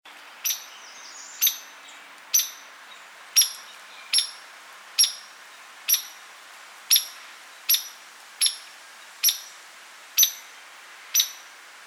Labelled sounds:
Hairy Woodpecker (Leuconotopicus villosus)
- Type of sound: call
- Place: W Lancaster, Lancaster Co., Pennsylvania, United States
- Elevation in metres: 130
- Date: 2012-05-07 11:25
- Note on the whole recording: Probably alarm calls from a female carrying food to nest (nestlings barely audible in background). 8-10m up in higher limbs of hickories near creek